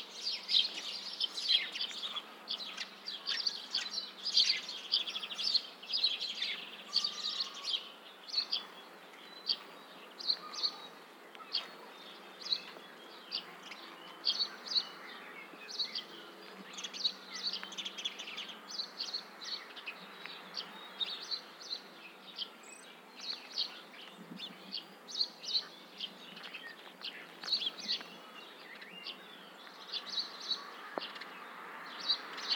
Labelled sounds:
House Sparrow (Passer domesticus)
- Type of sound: song